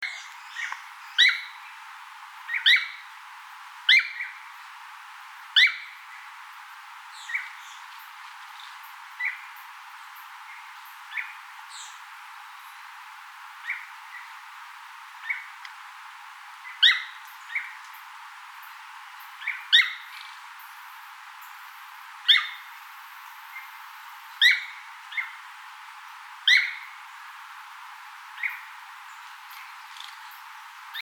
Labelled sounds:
Blue Manakin (Chiroxiphia caudata)
- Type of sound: call
- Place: São Francisco Xavier, São José dos Campos, São Paulo state, Brazil
- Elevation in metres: 1300
- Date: 2011-06-19 08:30